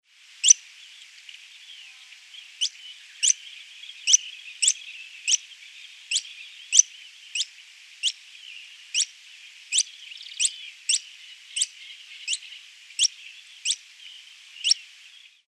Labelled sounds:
Sharp-billed Canastero (Asthenes pyrrholeuca)
- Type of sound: song
- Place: PN Lago Puelo, Chubut, Argentina
- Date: 1999-12-22